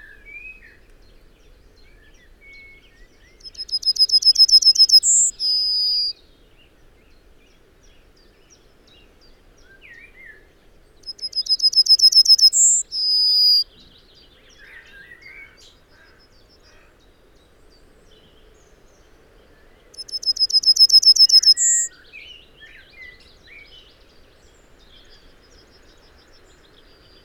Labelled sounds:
Yellowhammer (Emberiza citrinella)
- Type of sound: song